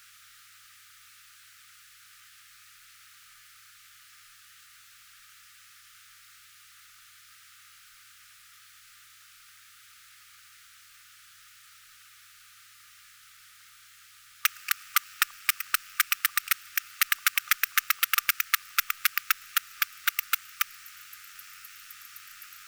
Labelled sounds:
Hvar Saw Bush-cricket (Barbitistes kaltenbachi)
- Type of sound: calling song